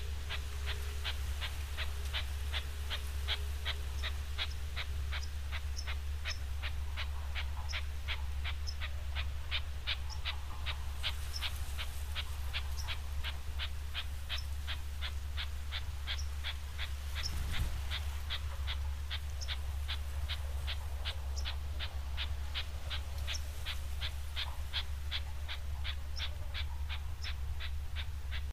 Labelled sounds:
Red-legged Partridge (Alectoris rufa)
- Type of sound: call